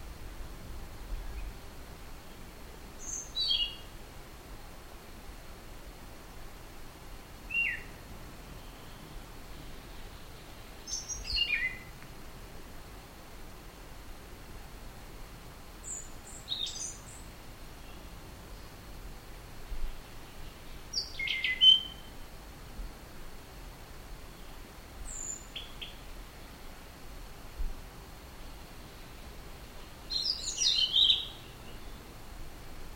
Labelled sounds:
Andean Solitaire (Myadestes ralloides)
- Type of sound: song